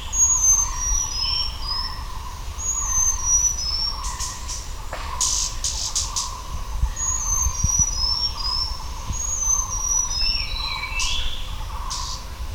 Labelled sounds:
Rufous-browed Flycatcher (Anthipes solitaris)
- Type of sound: song